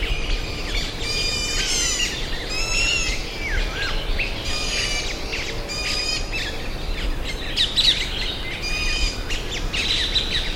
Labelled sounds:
Black Bulbul (Hypsipetes leucocephalus)
- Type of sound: call
- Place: Doi Angkhang, Fang, Chiang Mai, Thailand
- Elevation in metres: 1400
- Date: 2015-01-20 07:00
- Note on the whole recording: Many birds on a hillside in the early morning